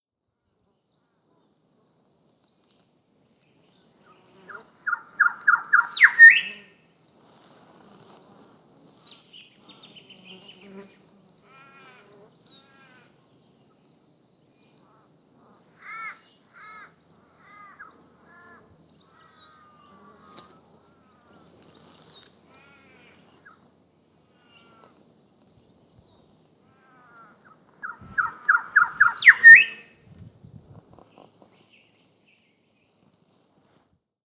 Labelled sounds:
Grey Shrikethrush (Colluricincla harmonica)
- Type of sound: song
- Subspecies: harmonica
- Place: Gobarralong, New South Wales, Australia
- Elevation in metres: 300
- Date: 2014-11-05 11:00